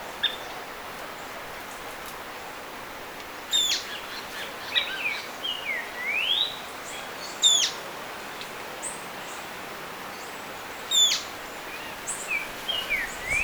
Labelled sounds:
Social Flycatcher (Myiozetetes similis)
- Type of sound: song